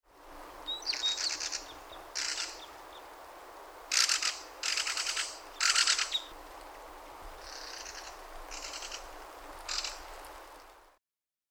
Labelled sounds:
Mistle Thrush (Turdus viscivorus)
- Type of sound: alarm call
- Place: Gmina Lipowiec Kościelny, mławski, mazowieckie, Poland
- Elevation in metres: 180
- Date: 2017-02-21 09:30